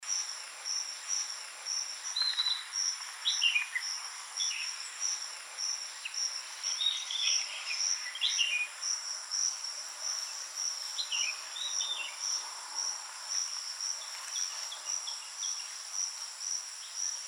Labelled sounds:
Sooty-headed Bulbul (Pycnonotus aurigaster)
- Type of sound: call, song
- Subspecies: chrysorrhoides
- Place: Tianzhu Mountain Forest Park, Xiamen, Fujian, China
- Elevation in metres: 60
- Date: 2020-07-31 13:00